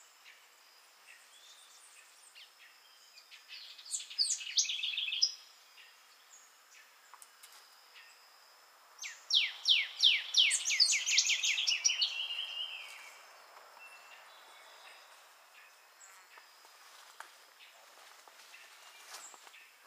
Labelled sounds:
Green-backed Sparrow (Arremonops chloronotus)